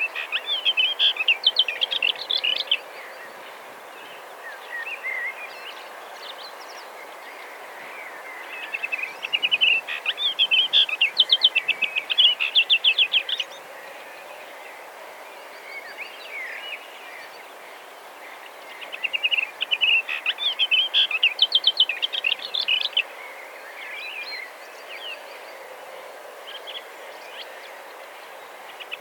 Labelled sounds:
Booted Warbler (Iduna caligata)
- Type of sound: song